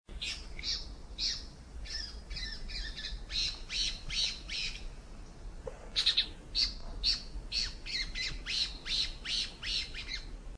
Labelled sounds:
Pale-browed Treehunter (Cichlocolaptes leucophrus)
- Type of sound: call, song
- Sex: male
- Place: Reserva Volta Velha, Itapoá, Santa Catarina, Brazil
- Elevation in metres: 10
- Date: 2000-07-16 11:30
- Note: First part: calls from a bird of unknown sex. Second part: response of this bird to playback . The bird was found near a prehistoric shell mound (sambaqui) among bromeliads